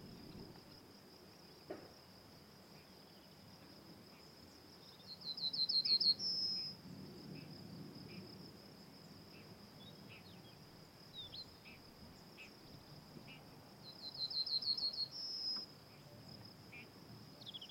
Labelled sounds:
Yellowhammer (Emberiza citrinella)
- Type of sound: song